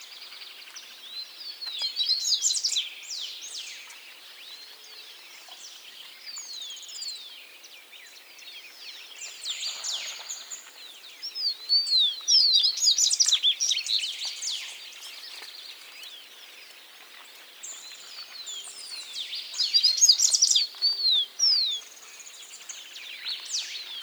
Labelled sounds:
Double-collared Seedeater (Sporophila caerulescens)
- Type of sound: song